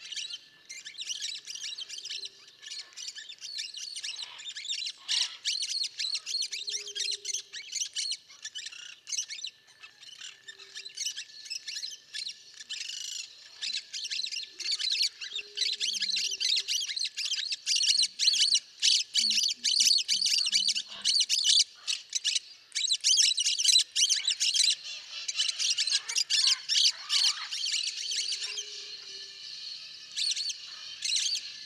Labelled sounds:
Cliff Parakeet (Myiopsitta luchsi)
- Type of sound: call